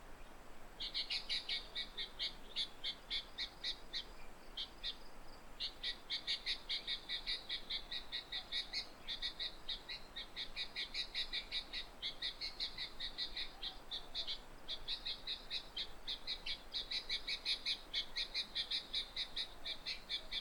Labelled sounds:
Sooty-headed Bulbul (Pycnonotus aurigaster)
- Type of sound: call
- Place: Mae Sao, Mae Ai District, Chiang Mai, Thailand
- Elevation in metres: 460
- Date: 2023-11-07 17:30
- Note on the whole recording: alarm ?